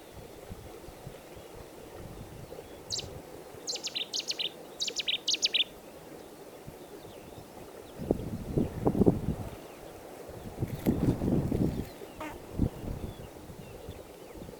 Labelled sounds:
Cetti's Warbler (Cettia cetti)
- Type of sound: song